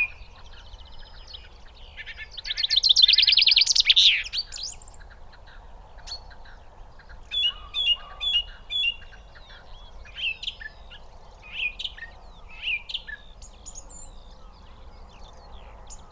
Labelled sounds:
Song Thrush (Turdus philomelos)
- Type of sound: song